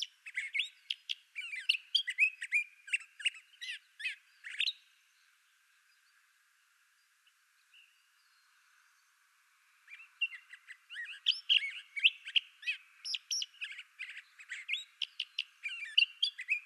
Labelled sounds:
Curve-billed Thrasher (Toxostoma curvirostre)
- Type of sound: song